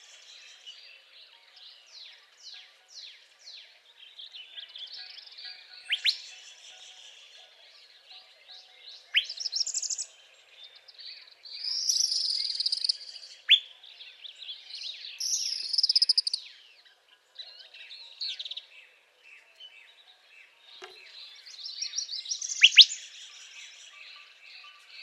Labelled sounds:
Tropical Kingbird (Tyrannus melancholicus)
- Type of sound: call